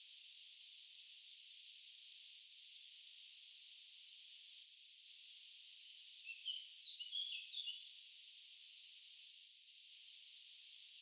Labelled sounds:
European Robin (Erithacus rubecula)
- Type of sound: call